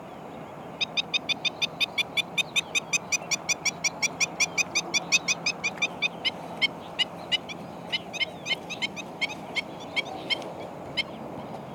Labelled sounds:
Black-winged Stilt (Himantopus himantopus)
- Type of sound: alarm call
- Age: adult
- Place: Hanchinal, Bijapur, Karnataka, India
- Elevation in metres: 550
- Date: 2019-12-31 08:00